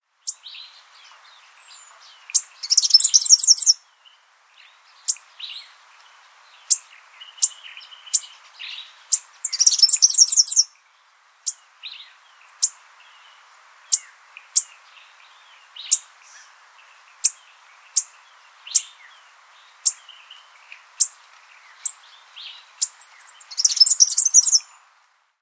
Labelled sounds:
Southern Double-collared Sunbird (Cinnyris chalybeus)
- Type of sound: song
- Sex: male
- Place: Port Alfred, Eastern Cape, South Africa
- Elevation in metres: 0
- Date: 2018-08-18 11:10
- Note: Calling from a prominent perch